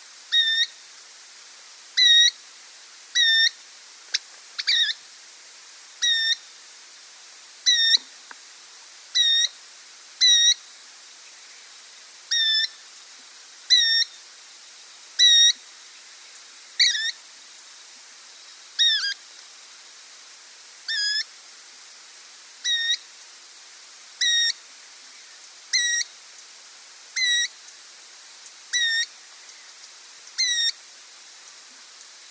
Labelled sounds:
White-lored Spinetail (Synallaxis albilora)
- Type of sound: call